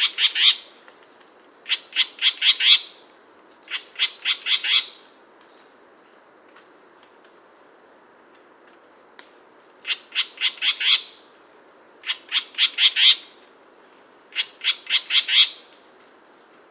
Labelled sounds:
Southern Shrikebill (Clytorhynchus pachycephaloides)
- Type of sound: alarm call